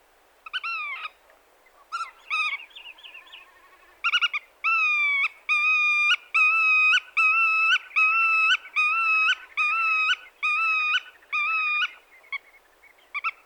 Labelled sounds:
Black-tailed Godwit (Limosa limosa)
- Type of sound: call